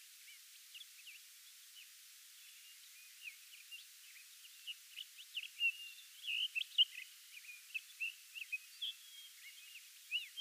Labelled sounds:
Townsend's Solitaire (Myadestes townsendi)
- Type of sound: flight song